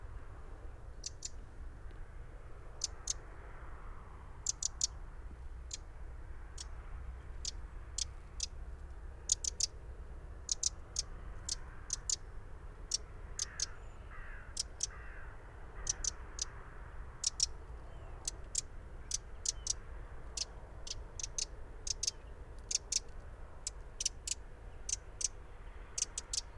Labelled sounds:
Eurasian Wren (Troglodytes troglodytes)
- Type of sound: call
- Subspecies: troglodytes
- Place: Ryedale District, (near Helperthorpe), North Yorkshire, England, United Kingdom
- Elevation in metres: 80
- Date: 2019-12-27 09:17